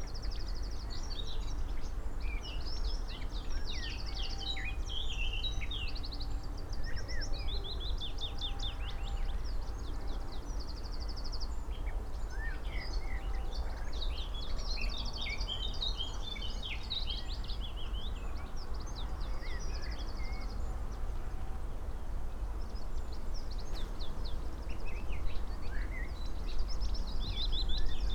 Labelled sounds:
Eurasian Blackcap (Sylvia atricapilla)
- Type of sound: song